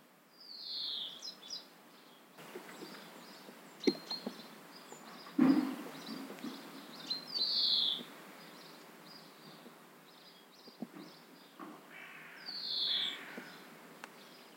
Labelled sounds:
European Greenfinch (Chloris chloris)